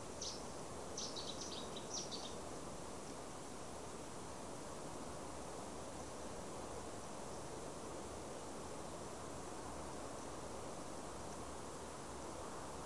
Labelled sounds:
Cetti's Warbler (Cettia cetti)
- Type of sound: song